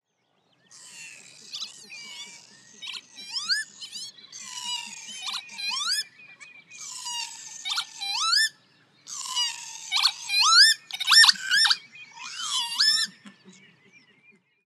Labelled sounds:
Northern Lapwing (Vanellus vanellus)
- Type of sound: call
- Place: Brånsjön, Vännäs, Västerbotten County, Sweden
- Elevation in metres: 70
- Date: 2023-05-13 03:00